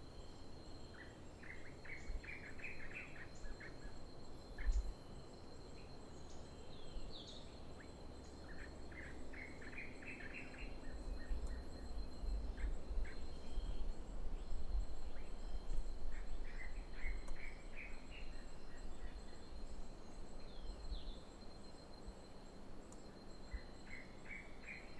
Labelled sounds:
Black Antbird (Cercomacroides serva)
- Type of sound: song